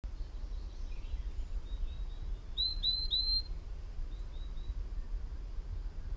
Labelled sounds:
Yellow-crowned Euphonia (Euphonia luteicapilla)
- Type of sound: song
- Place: University of Georgia, Costa Rica
- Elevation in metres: 1100
- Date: 2017-09-07 14:30